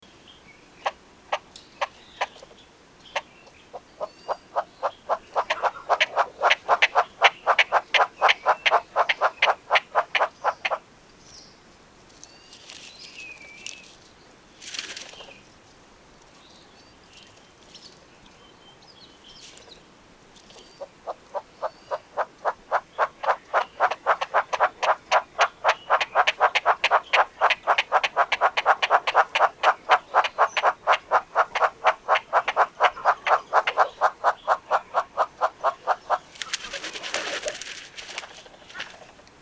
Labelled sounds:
Von der Decken's Hornbill (Tockus deckeni)
- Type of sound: song
- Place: Awash National Park, Ethiopia
- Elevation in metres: 1000
- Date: 2014-12-24 09:30
- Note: natural vocalization; song from a pair of displaying birds perched high in a tall tree in tall gallery forest along a small river